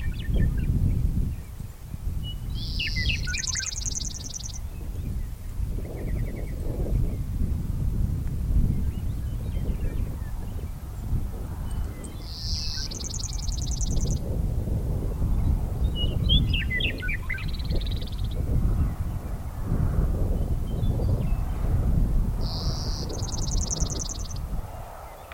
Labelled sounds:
Brewer's Sparrow (Spizella breweri)
- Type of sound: song